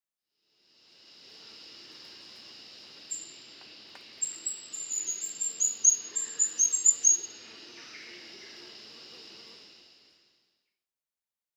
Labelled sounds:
Rufous Fantail (Rhipidura rufifrons)
- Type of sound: song
- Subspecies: intermedia
- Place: Tully Falls National Park, Queensland, Australia
- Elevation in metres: 900
- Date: 2020-01-20 06:00